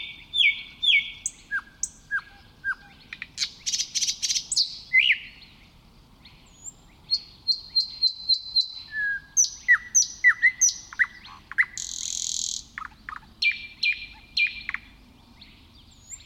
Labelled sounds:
Thrush Nightingale (Luscinia luscinia)
- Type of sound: song